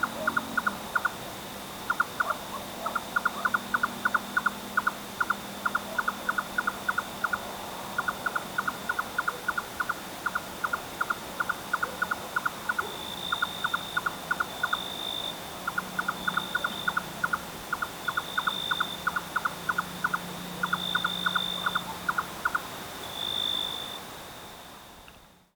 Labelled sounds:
Red-necked Nightjar (Caprimulgus ruficollis)
- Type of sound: song